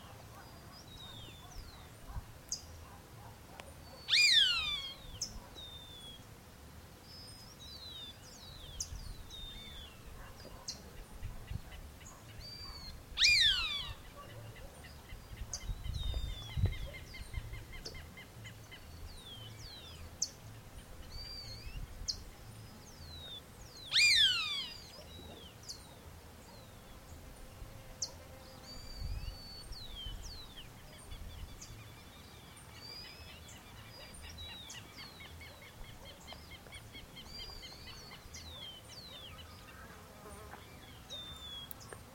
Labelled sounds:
Roadside Hawk (Rupornis magnirostris)
- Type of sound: call